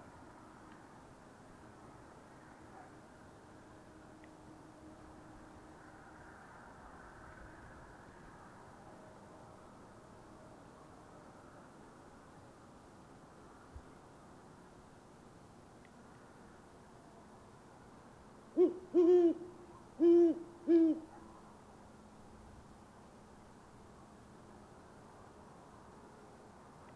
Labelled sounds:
Great Horned Owl (Bubo virginianus)
- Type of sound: song